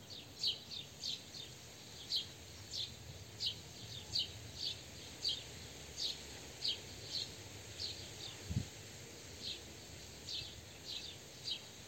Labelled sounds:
House Sparrow (Passer domesticus)
- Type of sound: song